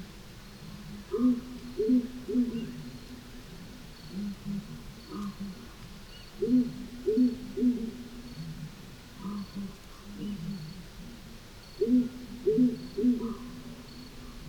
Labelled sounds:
Southern Ground Hornbill (Bucorvus leadbeateri)
- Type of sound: song